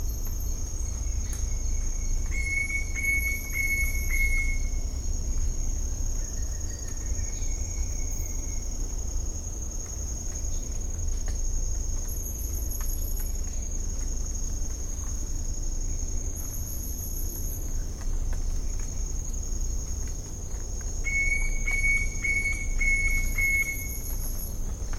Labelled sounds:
Ringed Woodpecker (Celeus torquatus)
- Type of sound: call
- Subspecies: pieteroyensi
- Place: Vigia, PA, Brazil
- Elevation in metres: 10
- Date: 2013-08-07 07:00
- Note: In old secondary forest bordering varzea. Responded to a whistled imitation of its voice; one of few recent records of this taxon